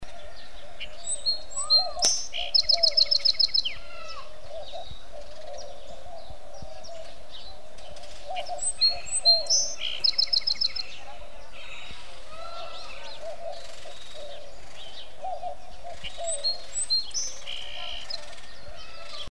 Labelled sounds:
Song Sparrow (Melospiza melodia)
- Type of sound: song
- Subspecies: rivularis
- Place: Comondu, Baja Sur, Mexico
- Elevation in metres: 200
- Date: 2007-03-17 07:40